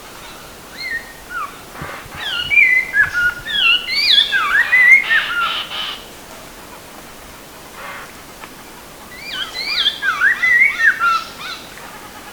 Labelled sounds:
African Hill Babbler (Sylvia abyssinica)
- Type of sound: song
- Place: Dibililo camp, Mafwemiro forest, Mpwapwa, Dodoma Region, Tanzania
- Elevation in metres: 1972
- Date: 2019-06-22 18:11